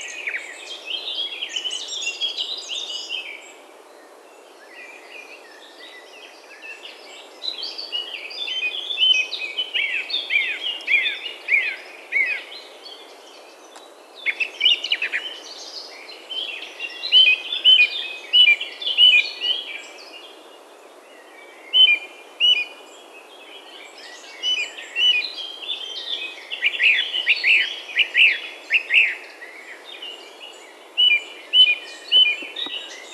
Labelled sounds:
Song Thrush (Turdus philomelos)
- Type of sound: song